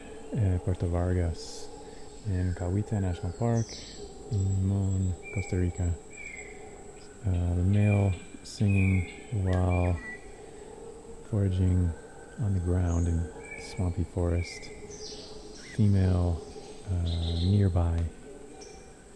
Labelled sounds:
Chestnut-backed Antbird (Poliocrania exsul)
- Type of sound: song